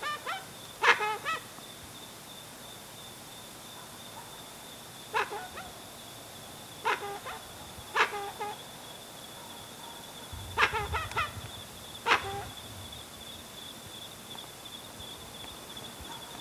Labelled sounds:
Dusky-legged Guan (Penelope obscura)
- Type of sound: ID certainty 100%. (Archiv. tape 328 side A track 42 seq. A)